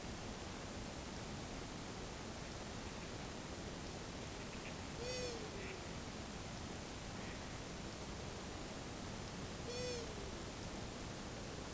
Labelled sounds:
Long-eared Owl (Asio otus)
- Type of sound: song